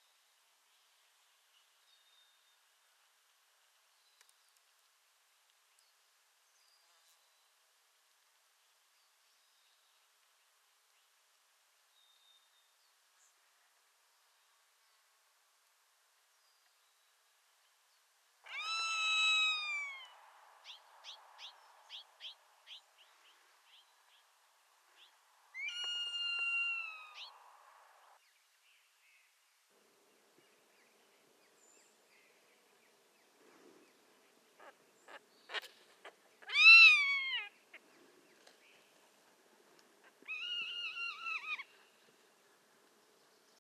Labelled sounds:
Zone-tailed Hawk (Buteo albonotatus)
- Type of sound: call